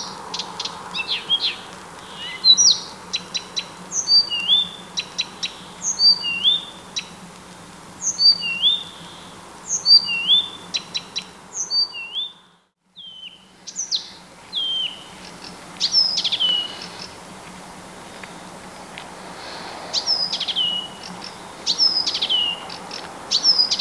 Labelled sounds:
Blyth's Reed Warbler (Acrocephalus dumetorum)
- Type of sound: song